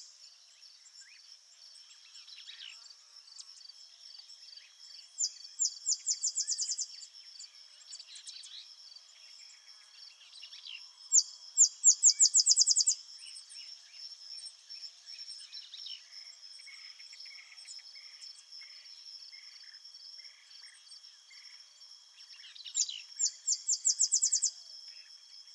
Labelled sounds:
Rufous-winged Sparrow (Peucaea carpalis)
- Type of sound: song